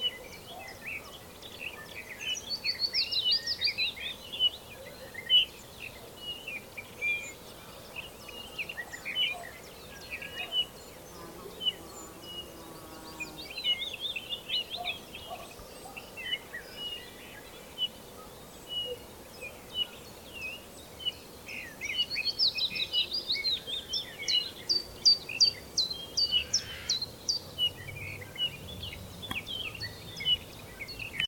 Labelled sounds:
Eurasian Bullfinch (Pyrrhula pyrrhula)
- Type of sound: song